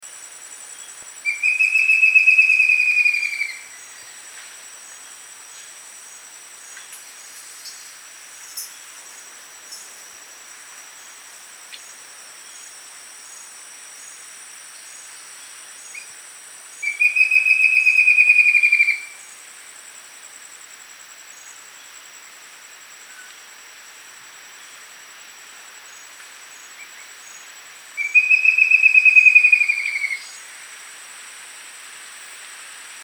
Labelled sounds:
Spot-crowned Antvireo (Dysithamnus puncticeps)
- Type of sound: song
- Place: Nusagandi, Panama
- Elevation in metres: 360
- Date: 2016-12-18